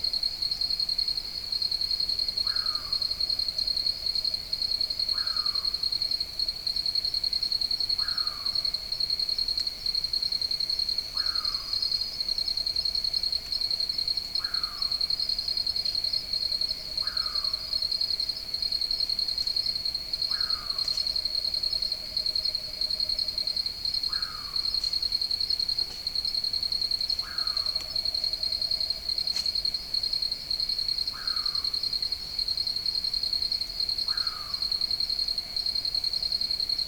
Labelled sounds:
Ocellated Poorwill (Nyctiphrynus ocellatus)
- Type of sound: song